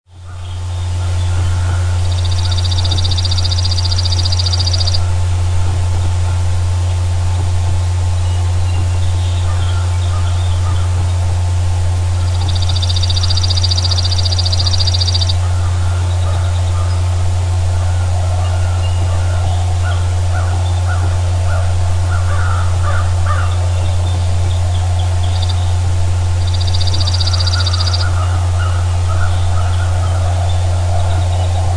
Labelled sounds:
Chipping Sparrow (Spizella passerina)
- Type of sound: song
- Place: The Shack, North of Port Hope, Ontario, Canada
- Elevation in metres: 210
- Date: 2011-07-05 5:55
- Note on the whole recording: Hedge row along edge of wheat field